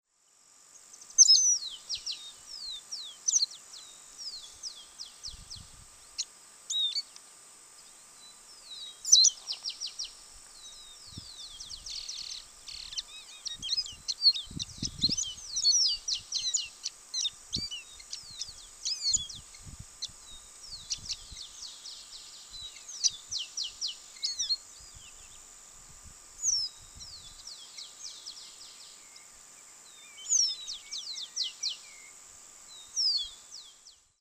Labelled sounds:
Black-bellied Seedeater (Sporophila melanogaster)
- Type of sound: call, song
- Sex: male
- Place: Bom Jardim da Serra, Bom Jardim da Serra, Santa Catarina, Brazil
- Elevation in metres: 1400
- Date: 2014-11-19 18:30